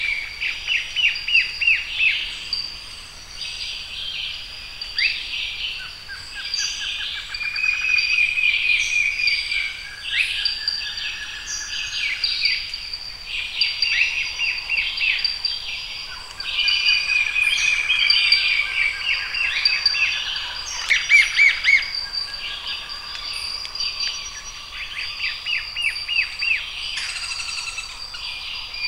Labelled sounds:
Silvery-flanked Antwren (Myrmotherula luctuosa)
- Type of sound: song
- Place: Crasto forest, Sergipe, Brazil
- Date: 2004-02-03 06:30
- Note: ID certainty 100%. (Archiv. tape 305 side B track 53 seq. B)